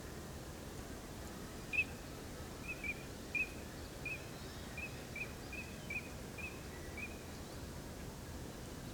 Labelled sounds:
Eurasian Teal (Anas crecca)
- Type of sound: call, flight call
- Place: Schiermonnikoog, Schiermonnikoog, Friesland, Netherlands
- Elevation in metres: 2
- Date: 2022-03-22 19:38
- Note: Olympus LS12 with 2 Primo EM172 mics. Flight call given during dusk